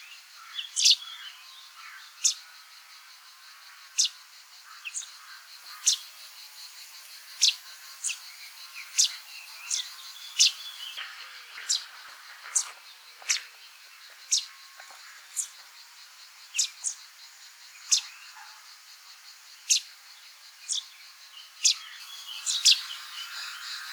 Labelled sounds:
Common Chaffinch (Fringilla coelebs)
- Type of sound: call, tsip call from young bird
- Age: juvenile
- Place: Hyères, Var, Provence-Alpes-Côte d'Azur, France
- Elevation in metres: 60
- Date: 2017-06-20 07:00